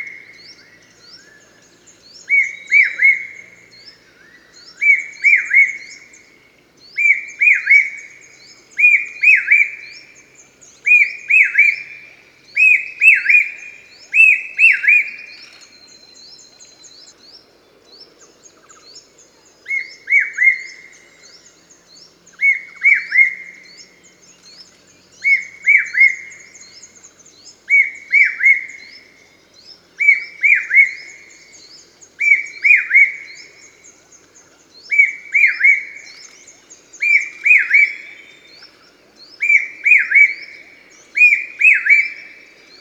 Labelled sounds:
Dark Hawk-Cuckoo (Hierococcyx bocki)
- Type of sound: song